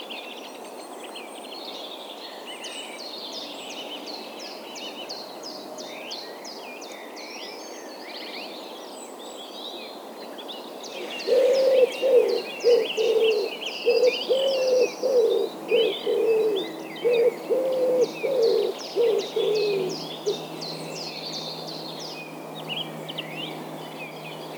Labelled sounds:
Common Wood Pigeon (Columba palumbus)
- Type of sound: song